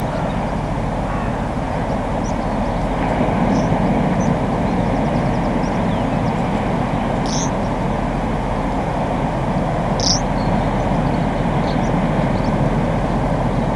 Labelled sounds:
Northern Wheatear (Oenanthe oenanthe)
- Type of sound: call
- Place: Ireland (near Ballyvoge), Cork, County Cork, Ireland
- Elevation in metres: 50
- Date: 2021-09-14 08:00